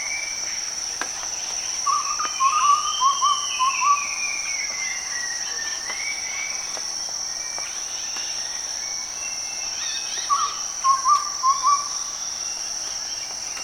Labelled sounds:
Chestnut-rumped Babbler (Stachyris maculata)
- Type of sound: song